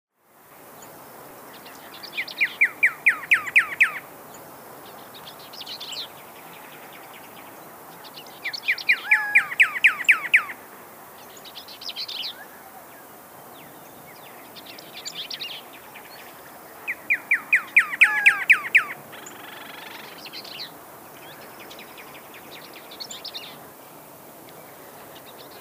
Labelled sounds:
Pyrrhuloxia (Cardinalis sinuatus)
- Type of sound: call, song
- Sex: male
- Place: bird feeders on Foothills Road, Portal, Arizona, United States
- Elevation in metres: 1400
- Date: 2015-05-01 13:10